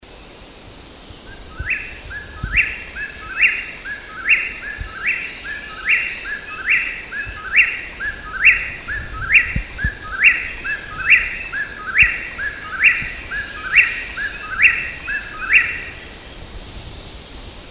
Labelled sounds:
Eastern Whip-poor-will (Antrostomus vociferus)
- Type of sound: song
- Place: Talledega National Forest, Munford, Alabama, United States
- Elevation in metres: 200
- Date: 2009-05-09
- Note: Singing at first light, several seen on the road on the way in